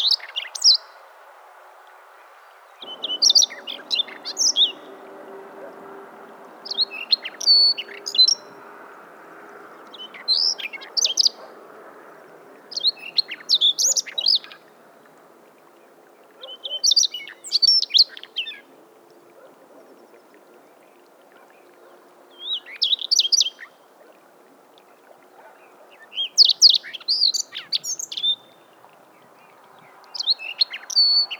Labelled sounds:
Siberian Rubythroat (Calliope calliope)
- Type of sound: song